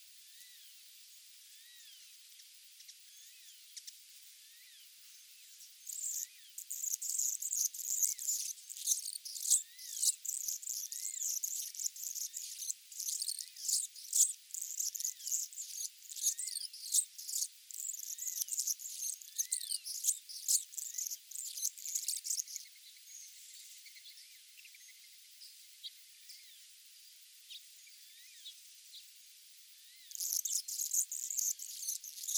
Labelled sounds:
Anna's Hummingbird (Calypte anna)
- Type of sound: song